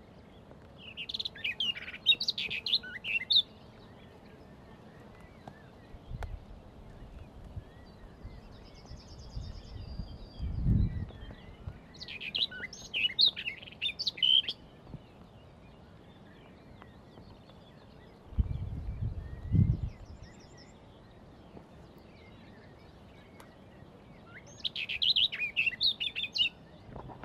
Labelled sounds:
Common Whitethroat (Curruca communis)
- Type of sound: song
- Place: Ustya, Mykolaivs'kyi district, L'vivs'ka oblast, Ukraine
- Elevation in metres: 260
- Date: 2021-06-06 11:30